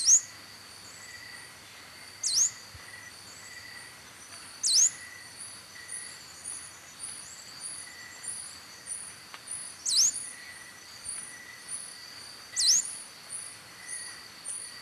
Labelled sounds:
Swallow-tailed Hummingbird (Eupetomena macroura)
- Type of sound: dawn song